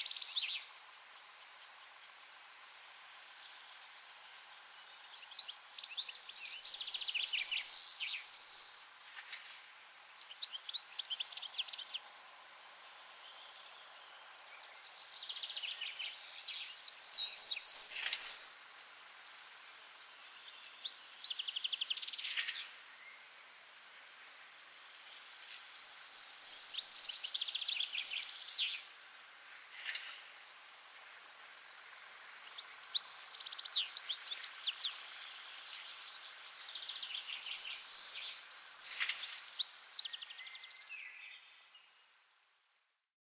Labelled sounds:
Yellowhammer (Emberiza citrinella)
- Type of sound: song